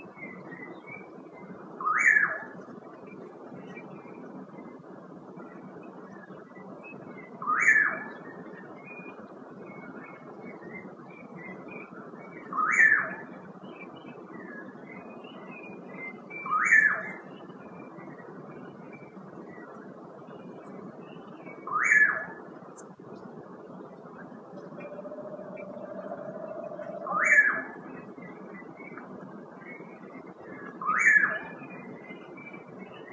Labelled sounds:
Pauraque (Nyctidromus albicollis)
- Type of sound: call